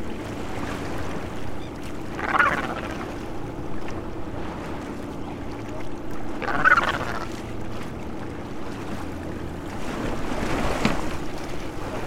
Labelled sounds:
Antipodean Albatross (Diomedea antipodensis)
- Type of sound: call